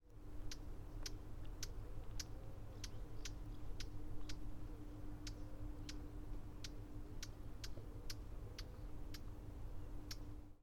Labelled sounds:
Lesser Whitethroat (Curruca curruca)
- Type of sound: alarm call, call
- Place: Grenen, Skagen, Frederikshavn Municipality, North Denmark Region, Denmark
- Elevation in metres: 0
- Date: 2022-08-18 06:45